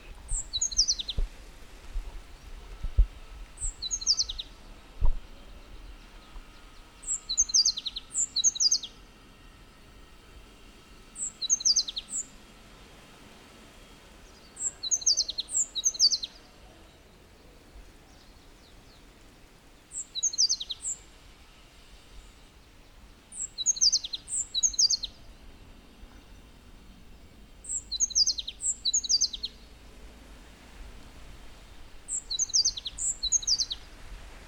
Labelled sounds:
African Blue Tit (Cyanistes teneriffae)
- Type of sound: song
- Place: Isla de la Gomera (near Temocodá), Santa Cruz de Tenerife, Canarias, Spain
- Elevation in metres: 1100
- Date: 2017-01-18 08:30